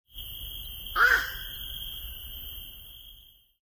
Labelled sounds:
Black-crowned Night Heron (Nycticorax nycticorax)
- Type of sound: call, flight call, nocturnal flight call
- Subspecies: nycticorax
- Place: Kiskunhalas, Kiskunhalas District, Bács-Kiskun, Hungary
- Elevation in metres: 130
- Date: 2020-08-16 23:00